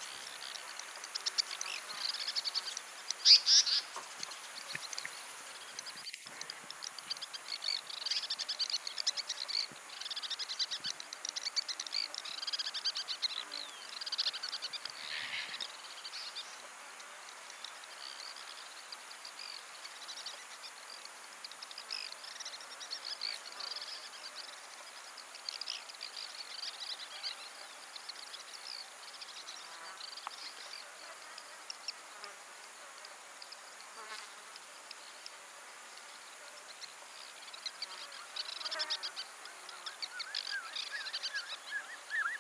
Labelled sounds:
Scarce Swift (Schoutedenapus myoptilus)
- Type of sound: flight call